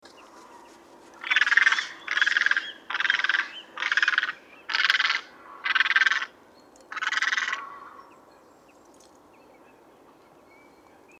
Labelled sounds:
Great Egret (Ardea alba)
- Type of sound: alarm call?
- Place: Grote Zandput, Dessel, Antwerpen, Belgium
- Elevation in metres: 30
- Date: 2018-02-18